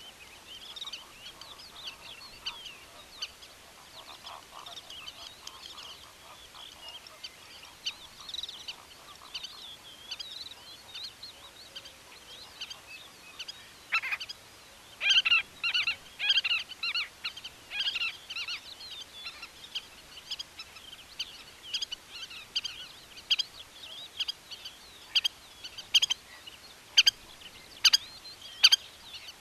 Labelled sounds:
Collared Pratincole (Glareola pratincola)